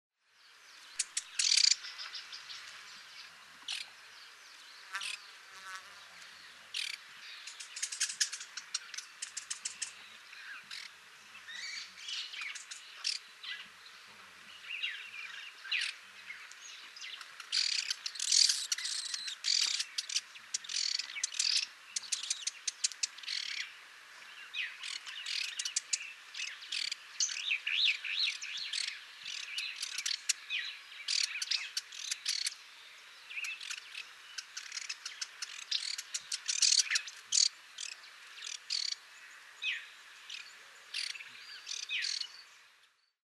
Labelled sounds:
Buff-bellied Warbler (Phyllolais pulchella)
- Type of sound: call
- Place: Simbo resort, Lake Langano, Ethiopia
- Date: 2015-12-08 8:30